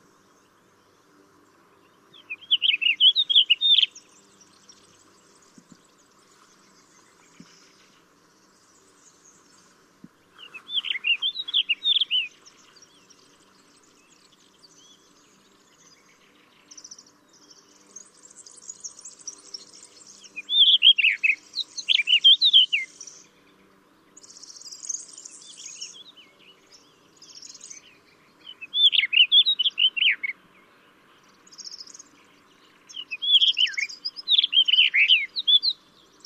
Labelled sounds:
Blue Rock Thrush (Monticola solitarius)
- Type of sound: song